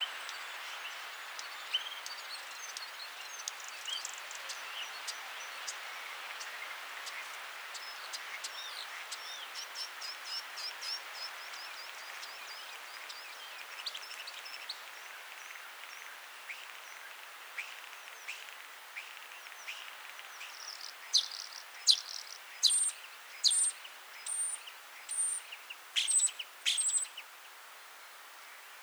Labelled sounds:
Common Starling (Sturnus vulgaris)
- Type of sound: song, wing flaps
- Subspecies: vulgaris
- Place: Paslières, Puy-de-Dôme, Auvergne-Rhône-Alpes, France
- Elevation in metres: 400
- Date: 2019-05-13 20:00
- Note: Bird singing softly from a tree in front of its nest, while opening and closing its wings rhythmically. Sunny day, fresh breeze. Distance: ~5m Edits: -12dB high-pass filter at 1700Hz, +5dB amplification Equipment: Sennheiser ME66/K6, Rycote Windjammer, Tascam DR-05